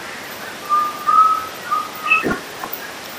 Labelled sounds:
Undulated Tinamou (Crypturellus undulatus)
- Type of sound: song
- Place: Estreito, Maranhão Fazenda Posse, Brazil
- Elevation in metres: 300
- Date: 2019-07-16 6:13